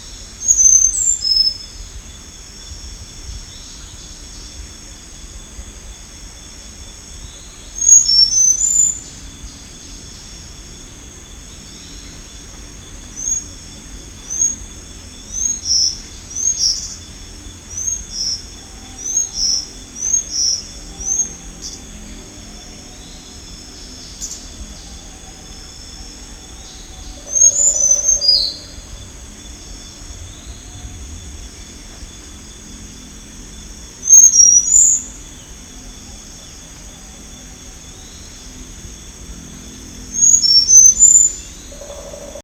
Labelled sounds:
Rufous-chested Flycatcher (Ficedula dumetoria)
- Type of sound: song